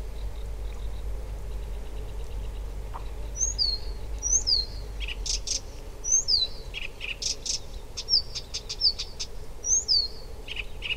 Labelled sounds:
Blyth's Reed Warbler (Acrocephalus dumetorum)